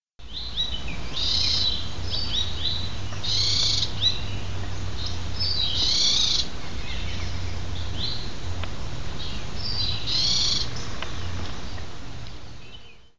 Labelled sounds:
Orange-billed Nightingale-Thrush (Catharus aurantiirostris)
- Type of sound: call
- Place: DMI Agualinda, Apia, Risaralda, Colombia
- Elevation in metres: 2100
- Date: 2010-08-10 14:00